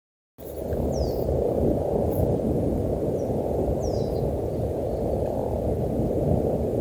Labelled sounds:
Common Reed Bunting (Emberiza schoeniclus)
- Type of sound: call, "Zii"
- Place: Vilters-Wangs, Sarganserland District, St. Gallen, Switzerland
- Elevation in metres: 550
- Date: 2022-03-16 14:00